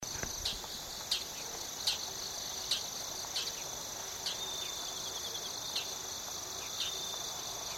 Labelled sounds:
Bull-headed Shrike (Lanius bucephalus)
- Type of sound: call
- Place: Seosan-si, Chungcheongnam-do, South Korea
- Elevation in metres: 130
- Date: 2014-09-08 10:00